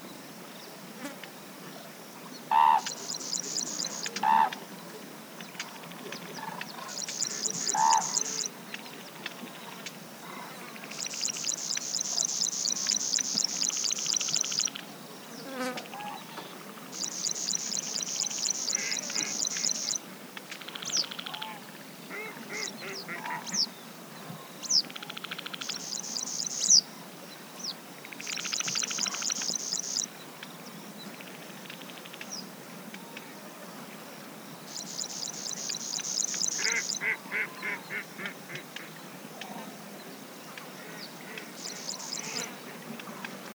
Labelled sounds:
Graceful Prinia (Prinia gracilis)